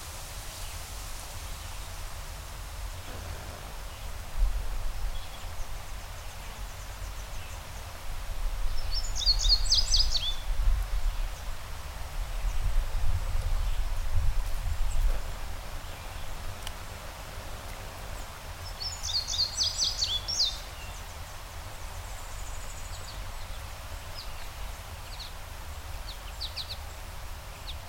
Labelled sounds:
Indigo Bunting (Passerina cyanea)
- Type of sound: song